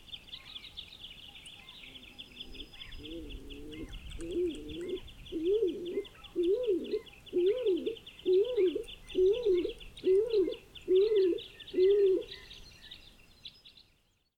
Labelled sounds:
Stock Dove (Columba oenas)
- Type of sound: song